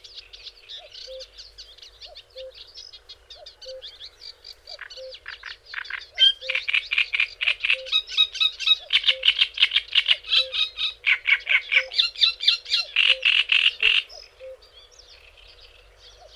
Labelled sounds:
Great Reed Warbler (Acrocephalus arundinaceus)
- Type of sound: song